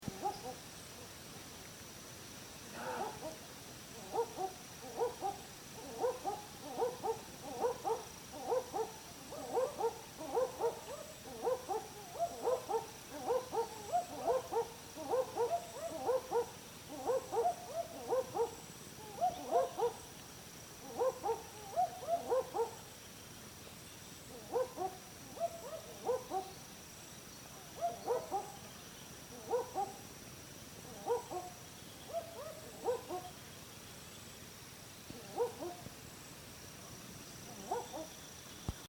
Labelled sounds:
Barking Owl (Ninox connivens)
- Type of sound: call
- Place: Australia Western Hamersley Range, WA, Australia
- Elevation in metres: 380
- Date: 2012-05-05 14:58